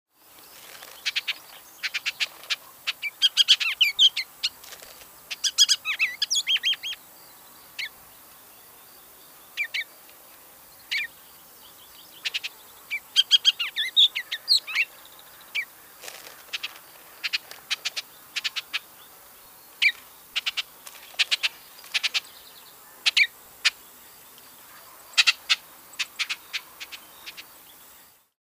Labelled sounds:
Bullock's Oriole (Icterus bullockii)
- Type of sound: call, song
- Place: Pamo Valley, Ramona, San Diego County, California, United States
- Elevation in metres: 300
- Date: 2020-04-16 10:41
- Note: two interacted